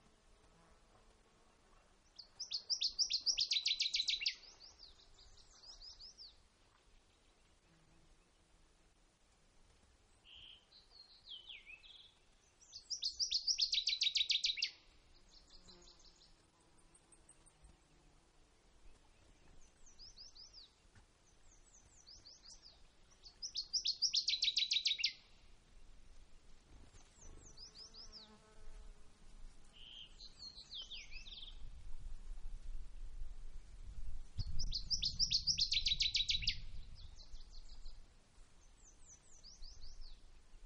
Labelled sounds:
Northern Waterthrush (Parkesia noveboracensis)
- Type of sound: song